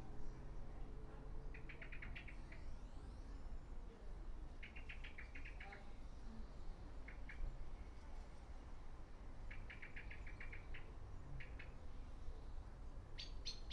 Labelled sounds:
Common Blackbird (Turdus merula)
- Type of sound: call